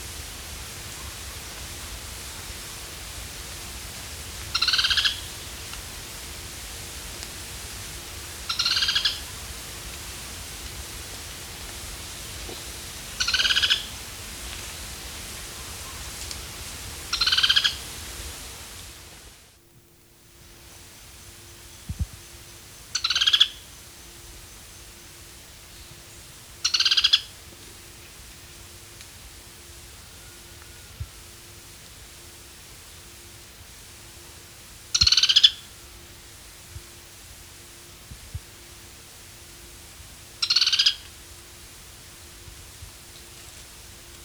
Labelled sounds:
Blackish-headed Spinetail (Synallaxis tithys)
- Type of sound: song